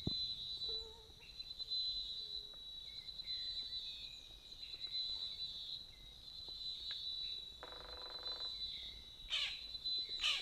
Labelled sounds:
Pale-crested Woodpecker (Celeus lugubris)